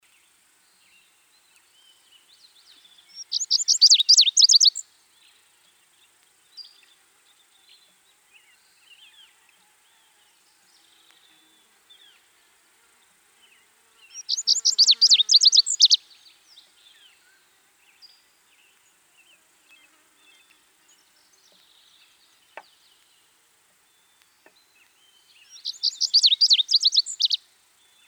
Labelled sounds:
Lazuli Bunting (Passerina amoena)
- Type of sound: song
- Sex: male
- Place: Antelope Valley, Sierra County, California, United States
- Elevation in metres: 1500
- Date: 2000-06-15 07:56
- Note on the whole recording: At top of tall, bare tree. Further song by bird recorded in XC381695